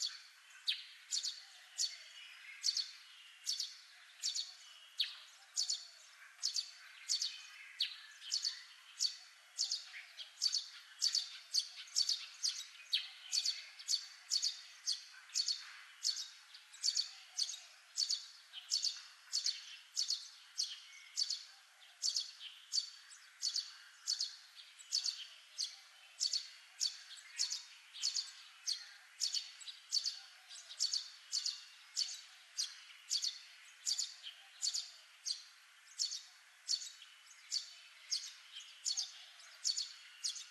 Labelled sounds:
Eurasian Tree Sparrow (Passer montanus)